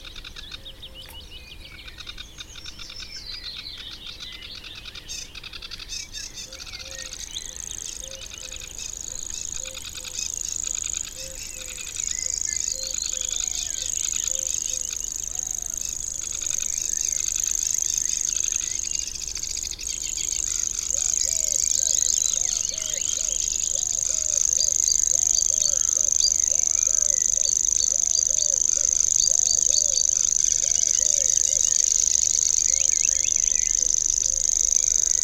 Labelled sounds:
Common Grasshopper Warbler (Locustella naevia)
- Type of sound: song